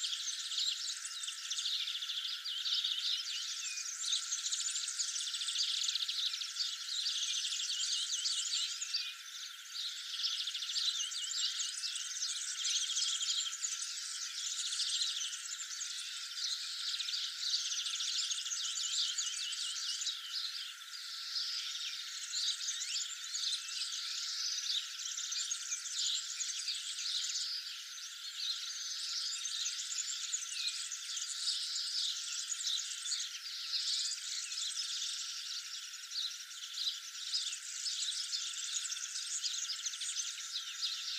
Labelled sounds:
European Serin (Serinus serinus)
- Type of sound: song